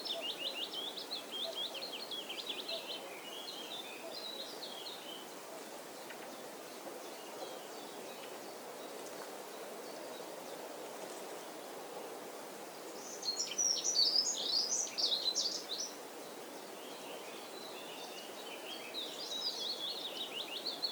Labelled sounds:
Eurasian Blackcap (Sylvia atricapilla)